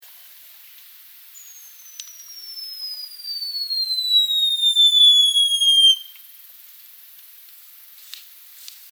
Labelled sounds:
Sharpbill (Oxyruncus cristatus)
- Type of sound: song
- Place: Parque Municipal Montanhas de Teresópolis, Rio de Janeiro, Brazil
- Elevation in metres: 1400
- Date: 2019-05-04 09:50